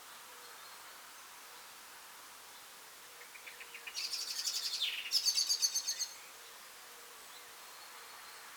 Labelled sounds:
Common Blackbird (Turdus merula)
- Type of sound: alarm call
- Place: Bielefeld, Sieben Hügel (near Bielefeld), Detmold, Nordrhein-Westfalen, Germany
- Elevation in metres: 140
- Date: 2021-07-12 05:00